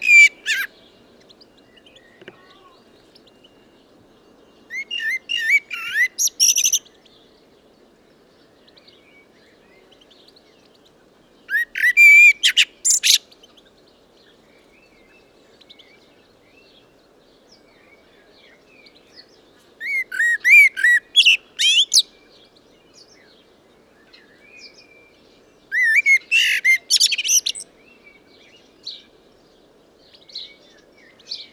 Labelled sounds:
Common Blackbird (Turdus merula)
- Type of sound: song